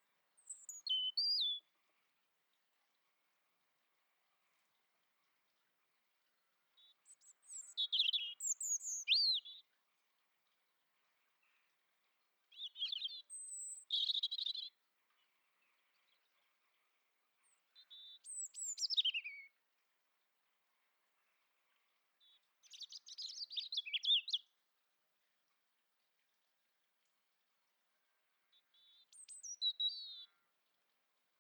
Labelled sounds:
European Robin (Erithacus rubecula)
- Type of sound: song